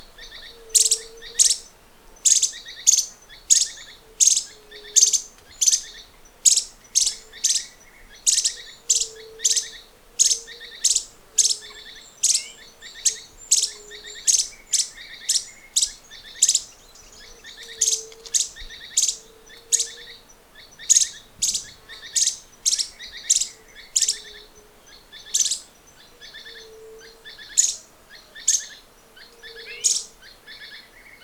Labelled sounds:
Pallid Spinetail (Cranioleuca pallida)
- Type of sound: alarm call
- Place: Capela do Alto, São Paulo, Brazil
- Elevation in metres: 550
- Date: 2019-09-08 10:30